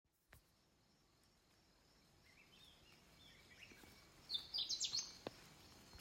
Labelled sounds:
Pale-footed Bush Warbler (Urosphena pallidipes)
- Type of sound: song
- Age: adult
- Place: Nonggang Natural Reserve, Guangxi, China
- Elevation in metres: 240
- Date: 2021-02-25 10:43